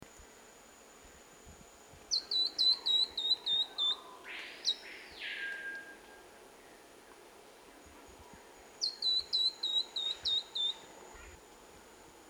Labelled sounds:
Dusky Leaftosser (Sclerurus obscurior)
- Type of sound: song
- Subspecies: macconnelli
- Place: Amajari, State of Roraima, Brazil
- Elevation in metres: 130
- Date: 2019-02-12 07:00